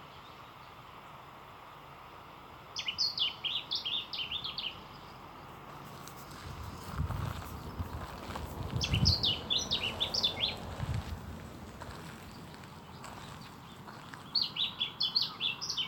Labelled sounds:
Lemon-bellied Flyrobin (Microeca flavigaster)
- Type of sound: dawn song